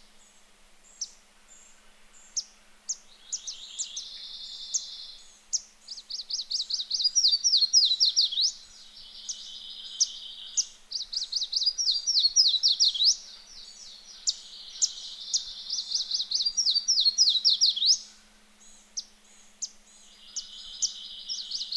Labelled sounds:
Yellow-throated Warbler (Setophaga dominica)